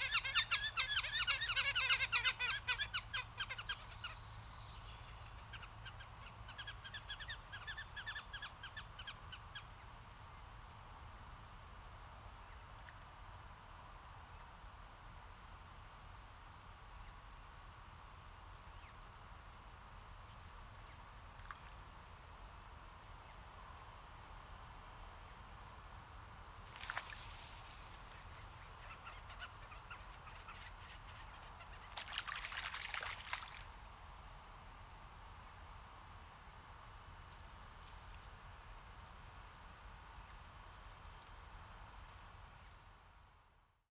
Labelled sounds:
Horned Grebe (Podiceps auritus)